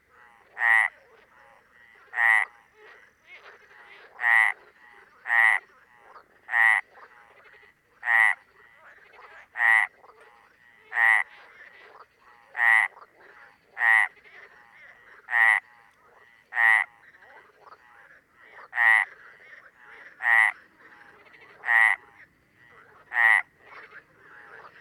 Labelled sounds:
Mediterranean Tree Frog (Hyla meridionalis)
- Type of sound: advertisement call